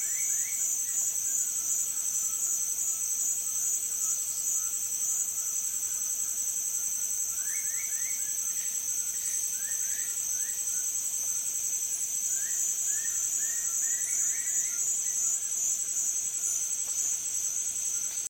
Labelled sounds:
Citron-bellied Attila (Attila citriniventris)
- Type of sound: song